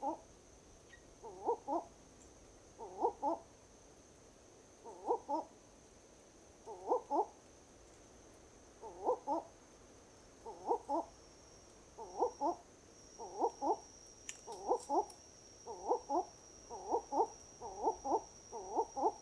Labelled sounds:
Barking Owl (Ninox connivens)
- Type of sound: call